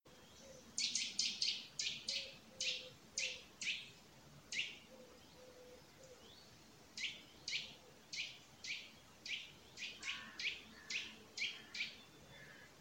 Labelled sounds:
Eurasian Nuthatch (Sitta europaea)
- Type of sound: call
- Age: adult
- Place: Ludwigsburg (near Schwieberdingen), Stuttgart, Baden-Württemberg, Germany
- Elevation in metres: 280
- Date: 2021-07-15 09:00